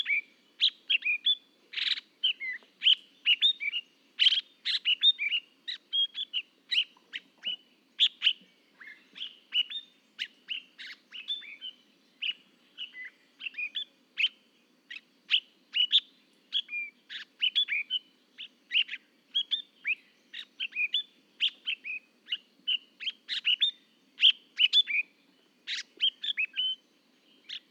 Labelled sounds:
Chestnut Bulbul (Hemixos castanonotus)
- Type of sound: song
- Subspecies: canipennis
- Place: Pak Sha O, Sai Kung District, New Territories, Hong Kong, China
- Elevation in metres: 70
- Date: 2014-03-01 08:00